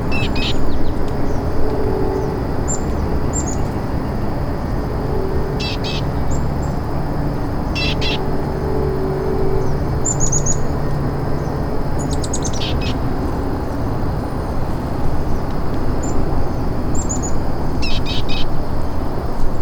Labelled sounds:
Black-capped Chickadee (Poecile atricapillus)